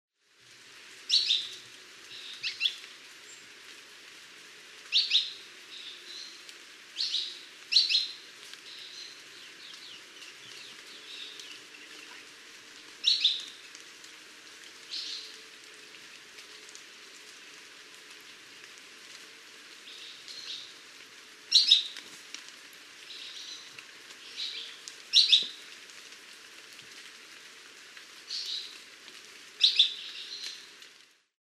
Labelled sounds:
Yellow-streaked Greenbul (Phyllastrephus flavostriatus)
- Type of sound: call
- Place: Magoebaskloof, Tzaneen, Limpopo, South Africa
- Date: 2013-02-05 12:00